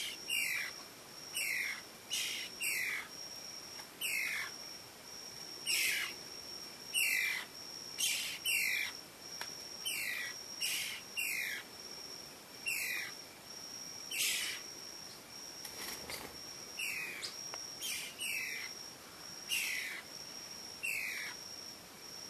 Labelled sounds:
Northern Chestnut-tailed Antbird (Sciaphylax castanea)
- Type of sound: call